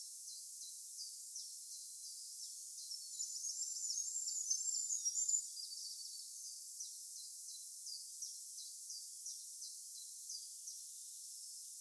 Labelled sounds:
Goldcrest (Regulus regulus)
- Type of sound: song